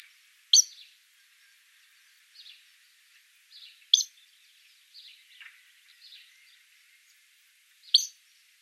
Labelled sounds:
Plumbeous Rail (Pardirallus sanguinolentus)
- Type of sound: call
- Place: La Paz: La Paz Canyon 3200 m, Bolivia
- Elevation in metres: 3300
- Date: 2015-05-13 08:30